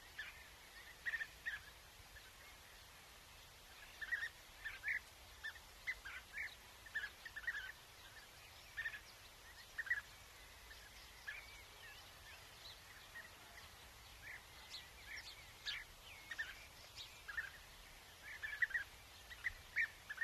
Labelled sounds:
European Bee-eater (Merops apiaster)